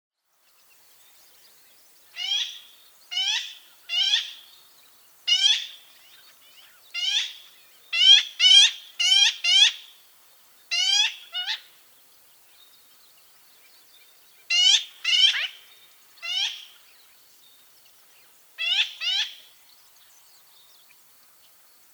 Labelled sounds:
Yellow-billed Magpie (Pica nuttalli)
- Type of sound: call
- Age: adult
- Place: Peachtree Rd, Monterey County, California, United States
- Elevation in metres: 440
- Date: 2022-03-31 10:06